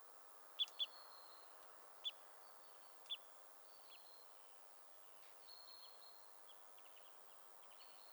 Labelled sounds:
Parrot Crossbill (Loxia pytyopsittacus)
- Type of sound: call, flight call
- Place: Hov, Uppsala län, Sweden
- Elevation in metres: 30
- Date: 2017-12-06 11:37